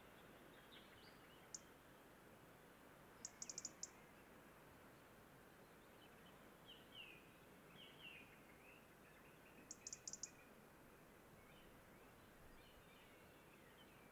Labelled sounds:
European Robin (Erithacus rubecula)
- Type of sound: call